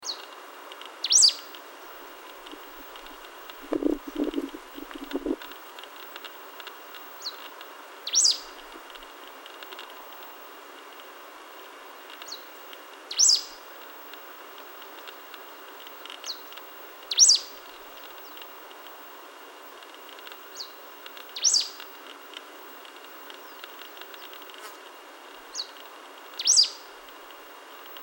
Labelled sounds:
Serra Finch (Embernagra longicauda)
- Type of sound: call
- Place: Belo Horizonte, Minas Gerais, Brazil
- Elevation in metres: 1400
- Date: 2014-01-14 16:00